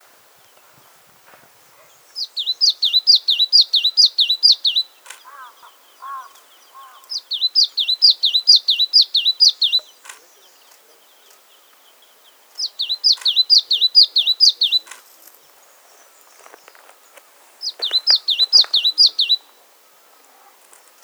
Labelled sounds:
Coal Tit (Periparus ater)
- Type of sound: song
- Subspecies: melanolophus
- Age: adult
- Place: Almora (near Saur), Kumaon Division, Uttarakhand, India
- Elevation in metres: 2300
- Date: 2023-02-15 08:30